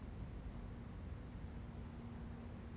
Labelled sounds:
Tree Pipit (Anthus trivialis)
- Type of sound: flight call
- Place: Gmina Rydzyna (near Dąbcze), leszczyński, wielkopolskie, Poland
- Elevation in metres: 90
- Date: 2019-08-28 07:46
- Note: Small water reservoir (ca. 40 ha). Recorder Zoom H1